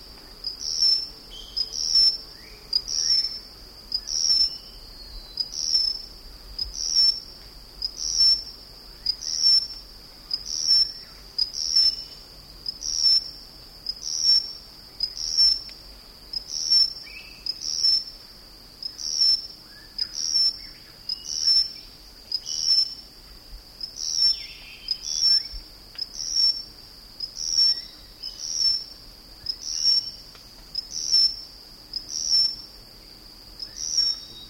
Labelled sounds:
Buru Bush Warbler (Locustella disturbans)
- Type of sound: song